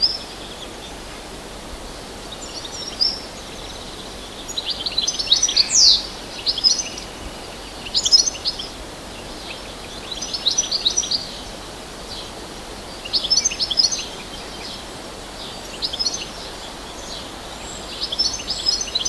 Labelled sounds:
European Goldfinch (Carduelis carduelis)
- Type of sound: song